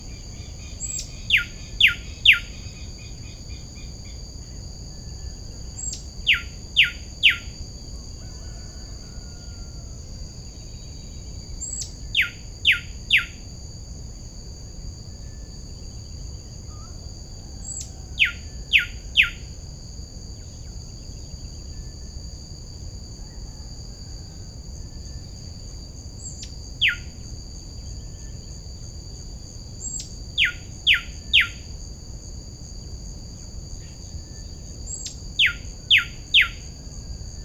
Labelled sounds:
Buff-breasted Wren (Cantorchilus leucotis)
- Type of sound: song
- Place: Puesto Militar de Abuna, Pando, BO, Bolivia
- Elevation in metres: 150
- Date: 2005-11-07 06:46
- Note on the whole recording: track T335. Habitat: Low, seasonally flooded riverine shrubs on white sand. Weather: Overcast. Perch height: 5m. Distance to observer: 5m. Id-ed by: Voice; not seen. Sex of main vocalizer: ?. Number vocalizing: 1